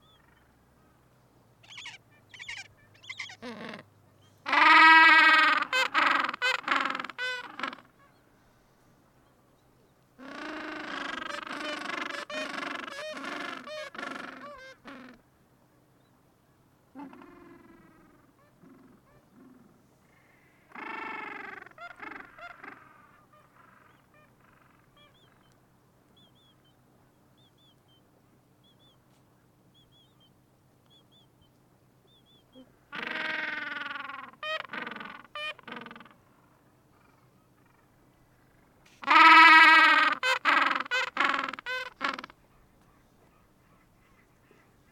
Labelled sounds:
Gentoo Penguin (Pygoscelis papua)
- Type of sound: call
- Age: adult
- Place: Cuverville Island, Antarctic Peninsula, Antarctica
- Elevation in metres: 0
- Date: 2017-01-17 12:00